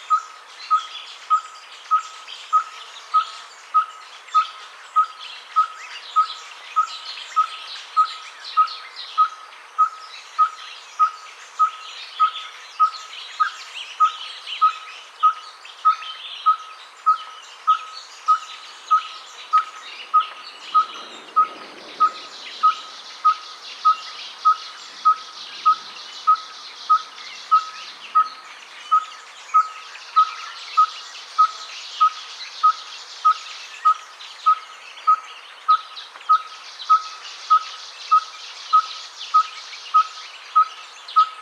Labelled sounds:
Yellow-fronted Tinkerbird (Pogoniulus chrysoconus)
- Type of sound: song